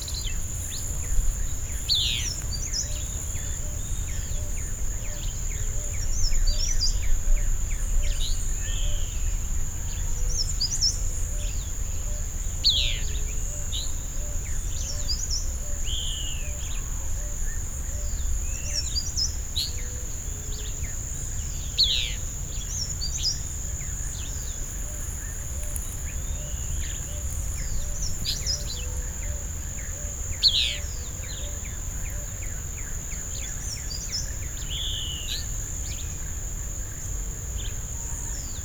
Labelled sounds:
Lesser Elaenia (Elaenia chiriquensis)
- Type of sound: song